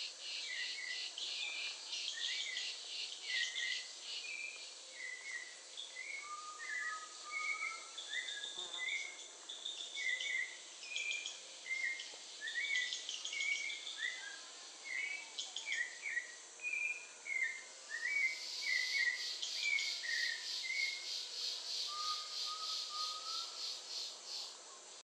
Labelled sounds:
Hauxwell's Thrush (Turdus hauxwelli)
- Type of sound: song